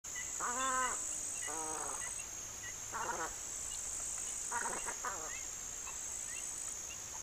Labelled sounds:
Glossy Ibis (Plegadis falcinellus)
- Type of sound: flight call
- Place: brazo del este, sevilla, andalucía, Spain
- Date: 2016-04-07
- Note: Grabado cerca de una charca rodeada de juncos y cercana a un valdío